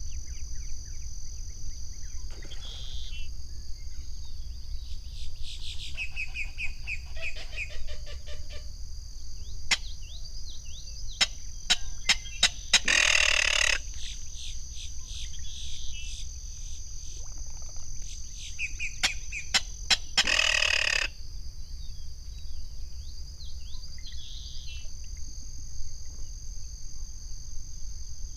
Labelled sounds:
King Rail (Rallus elegans)
- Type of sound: call